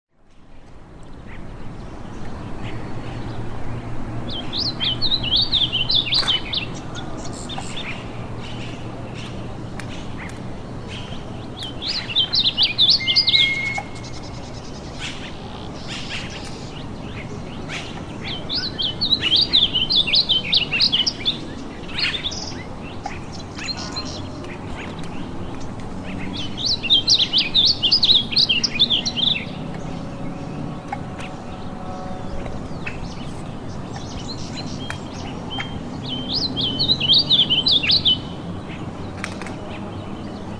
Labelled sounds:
Grey-crowned Yellowthroat (Geothlypis poliocephala)
- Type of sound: song
- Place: Guatemala Los Fraijanes, 19 KM east of Guatemala City, Guatemala
- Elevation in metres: 1850
- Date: 2008-08-01 8:00